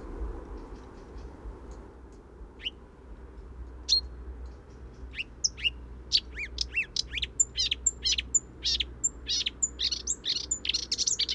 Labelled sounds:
Marsh Warbler (Acrocephalus palustris)
- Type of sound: song